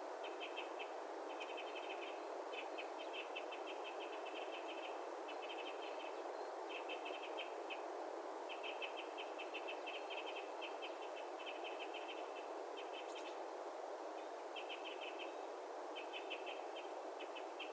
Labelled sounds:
Red Crossbill (Loxia curvirostra)
- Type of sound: call